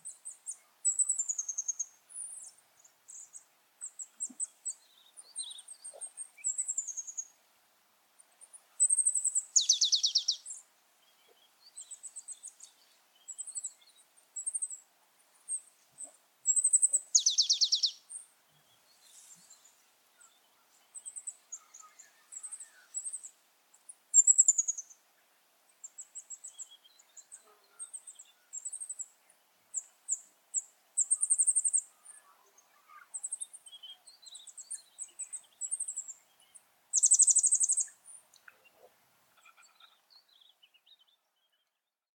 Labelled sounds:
Striated Grasswren (Amytornis striatus)
- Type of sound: song